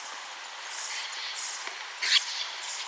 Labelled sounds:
Common Snipe (Gallinago gallinago)
- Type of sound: flight call
- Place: Rogliano, Haute-Corse, Corse, France
- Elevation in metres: 0
- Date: 2019-04-06 07:00